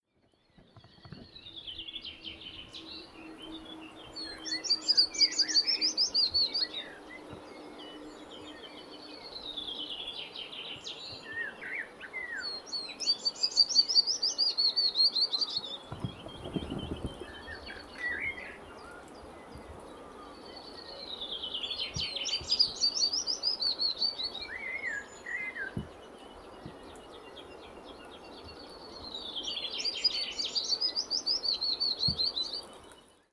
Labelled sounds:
Willow Warbler (Phylloscopus trochilus)
- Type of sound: aberrant, song
- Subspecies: trochilus
- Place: Boerderij Meijendel eo, Meijendel, Wassenaar, ZH, Netherlands
- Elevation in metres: 0
- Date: 2018-05-18 13:00
- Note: Consistently singing this unusual variant (dozens of times; "normal" song not heard)